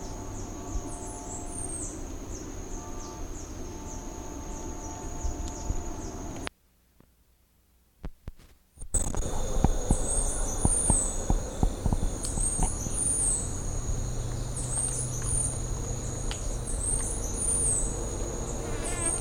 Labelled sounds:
Black-headed Brushfinch (Arremon atricapillus)